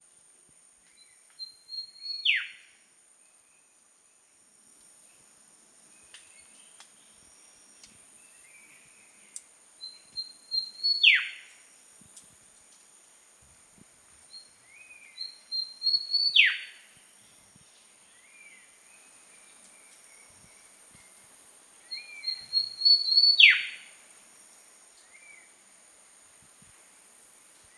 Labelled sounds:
Mangrove Whistler (Pachycephala cinerea)
- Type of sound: song
- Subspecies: cinerea
- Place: Tuanan research station, Indonesia
- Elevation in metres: 2
- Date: 2009-11-12